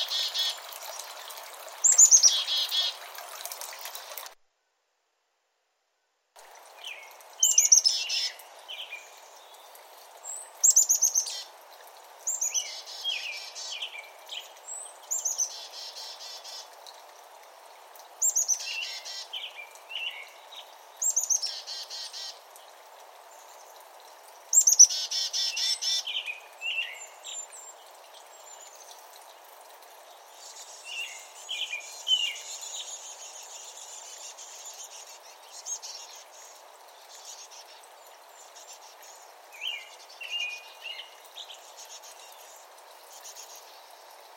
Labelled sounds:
Black-capped Chickadee (Poecile atricapillus)